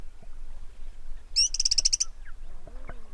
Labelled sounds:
White-winged Cinclodes (Cinclodes atacamensis)
- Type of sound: call
- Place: Laguna Turquiri, Bolivia
- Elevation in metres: 4270
- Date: 2013-02-19 06:30
- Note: A single bird at lake shore